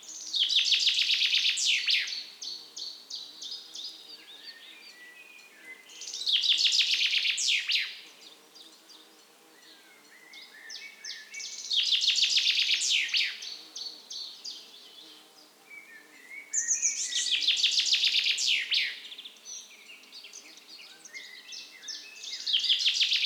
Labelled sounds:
Common Chaffinch (Fringilla coelebs)
- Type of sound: song